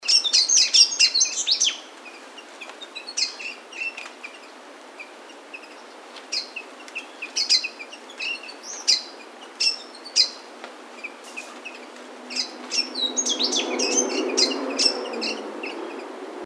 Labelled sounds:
Black Fantail (Rhipidura atra)
- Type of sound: song
- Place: Kumul Lodge, Enga province, Papua New Guinea
- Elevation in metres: 2800
- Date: 2009-07-09 09:00